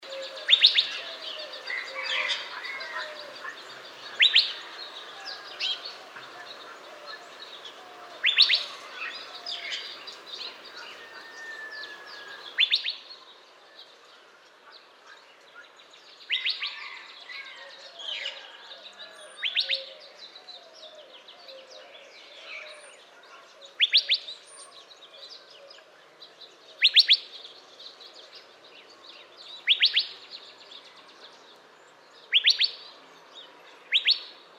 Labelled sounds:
Curve-billed Thrasher (Toxostoma curvirostre)
- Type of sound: call
- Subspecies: maculatum
- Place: Alamos, Sonora, Mexico
- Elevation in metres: 300
- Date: 2016-03-23 15:24
- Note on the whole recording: spontaneous mid-p.m. calling in residential yard; maculatum